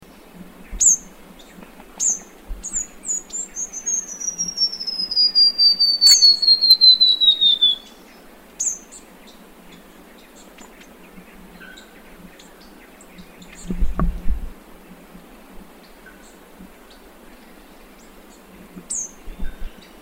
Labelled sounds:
White-rimmed Warbler (Myiothlypis leucoblephara)
- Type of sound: call, song
- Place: Itararé, São Paulo, Brazil
- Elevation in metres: 750
- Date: 2011-08-31 06:30
- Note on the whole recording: FNJV 29550 - Casa da Floresta